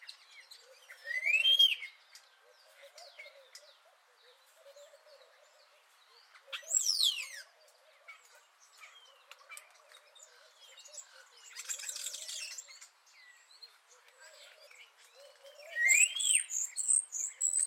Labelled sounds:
Common Starling (Sturnus vulgaris)
- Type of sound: call
- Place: Grahamstown, Western District, Eastern Cape, South Africa
- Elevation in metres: 600
- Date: 2018-07-28 09:00
- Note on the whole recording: Some starlings heard callings from a Cat-thorn tree while eating berries. The call is full of their characteristic whistles, rattles and squawks. Recorded in the early morning in mid winter